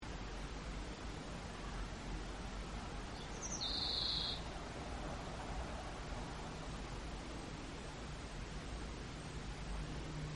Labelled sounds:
Spotted Towhee (Pipilo maculatus)
- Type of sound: song
- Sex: male
- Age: adult
- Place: Rancho Santa Margarita, Orange County, California, United States
- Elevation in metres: 9
- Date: 2020-04-14 19:22
- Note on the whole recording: Resolved as Spotted Towhee. Earlier notes: Bewick's Wren or Spotted Towhee? Also, is the high-pitched peeping in the background indicative of juveniles or related to singing bird?